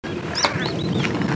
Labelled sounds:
White-faced Whistling Duck (Dendrocygna viduata)
- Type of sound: A single flight call
- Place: Curaçá, Bahia, Brazil
- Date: 1997-01-17